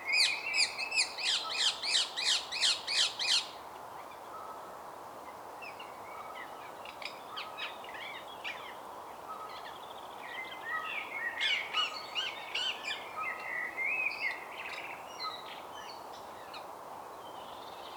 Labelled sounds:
Rose-ringed Parakeet (Psittacula krameri)
- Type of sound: call